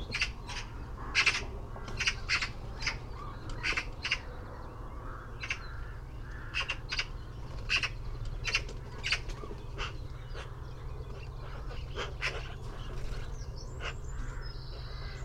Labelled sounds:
Eurasian Magpie (Pica pica)
- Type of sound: call